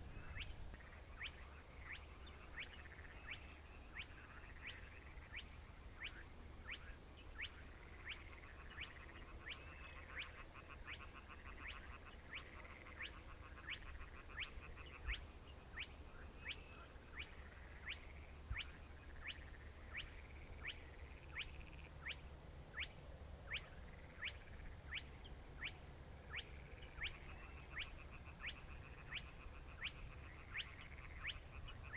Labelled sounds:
Spotted Crake (Porzana porzana)
- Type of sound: song